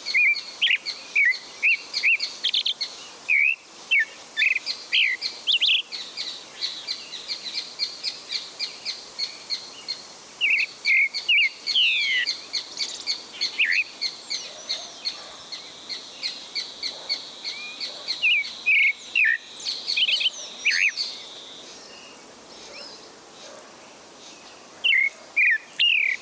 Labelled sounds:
Creamy-bellied Thrush (Turdus amaurochalinus)
- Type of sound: song